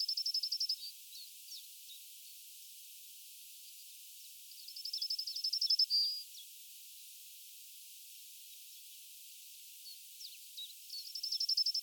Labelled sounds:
Yellowhammer (Emberiza citrinella)
- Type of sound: song